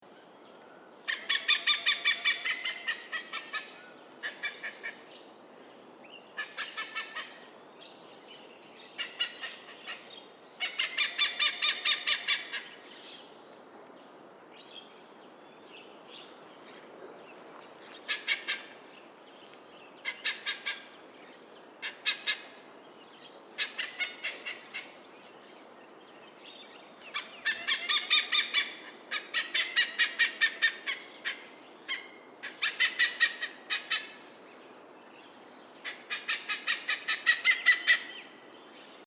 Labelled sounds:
Oriental Pied Hornbill (Anthracoceros albirostris)
- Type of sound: call
- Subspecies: convexus
- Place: Serangoon Island, Singapore
- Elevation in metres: 10
- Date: 2016-10-03 11:10
- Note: calling from top of tree